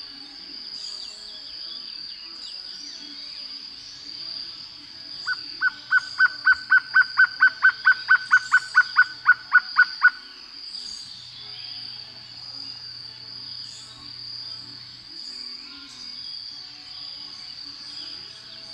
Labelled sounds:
Gartered Trogon (Trogon caligatus)
- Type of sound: song